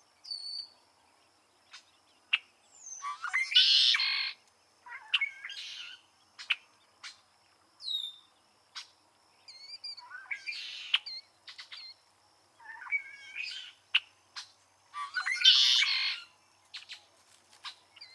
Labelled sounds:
Red-winged Blackbird (Agelaius phoeniceus)